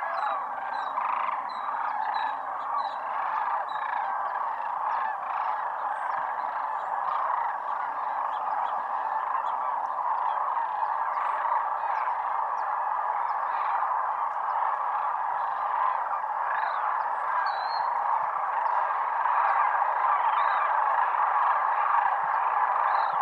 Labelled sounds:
Sandhill Crane (Antigone canadensis)
- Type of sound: call